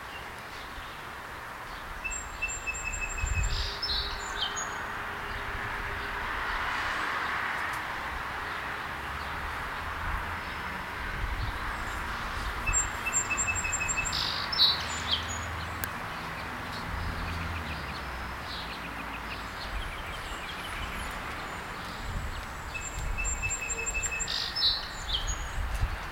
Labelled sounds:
Song Sparrow (Melospiza melodia)
- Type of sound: song